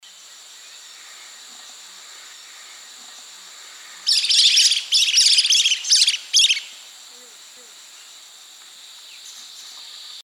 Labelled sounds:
Dusky Broadbill (Corydon sumatranus)
- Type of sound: flight call
- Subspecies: brunnescens
- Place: Danum Valley Field Centre, Danum Valley, Sabah, Borneo, Malaysia
- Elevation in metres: 160
- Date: 2019-03-18 17:04